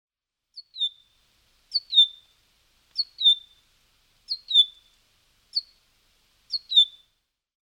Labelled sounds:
Common Chaffinch (Fringilla coelebs)
- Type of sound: call
- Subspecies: maderensis
- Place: Madeira, Madeira, Portugal
- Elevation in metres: 1100
- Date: 2018-06-06 11:00